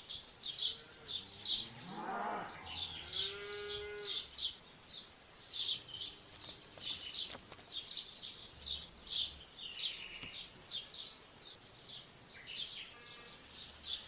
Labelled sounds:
House Sparrow (Passer domesticus)